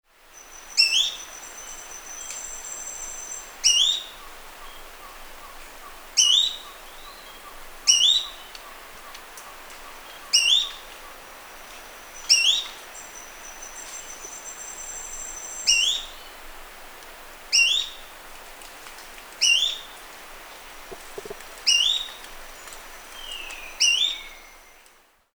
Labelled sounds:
Grey-crowned Flatbill (Tolmomyias poliocephalus)
- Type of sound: chamado
- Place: Várzeas da Balsa, Brazil
- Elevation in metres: 55
- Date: 2018-07-10 11:00